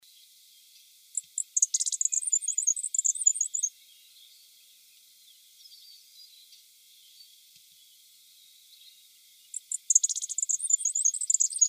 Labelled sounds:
Grasshopper Sparrow (Ammodramus savannarum)
- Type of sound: Song
- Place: am cdt United States Alanreed Texas, United States
- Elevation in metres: 1000
- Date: 2003-08-05 7:07